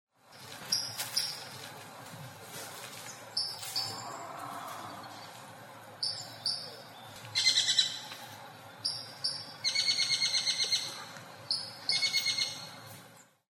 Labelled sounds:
Green Malkoha (Ceuthmochares australis)
- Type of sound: call
- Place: Bishangari, Lake Langano, Ethiopia
- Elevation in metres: 1610
- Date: 2011-02-18 09:30
- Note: Same bird as XC83686. We used some playback but I'm not sure if the bird was really responding to that, and it was already vocalizing spontaneously. Bird also seen. The sound is much softer than we expected